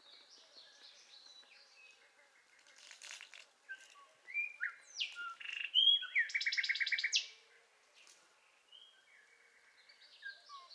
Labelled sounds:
Sinaloa Wren (Thryophilus sinaloa)